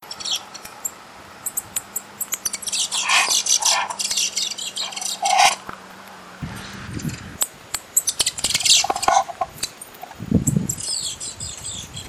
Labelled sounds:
Shrike-like Tanager (Neothraupis fasciata)
- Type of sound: song
- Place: Cocalzinho de Goiás, Goiás, Parque Estadual dos Pirineus, Brazil
- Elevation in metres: 1300
- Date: 2019-07-22 17:35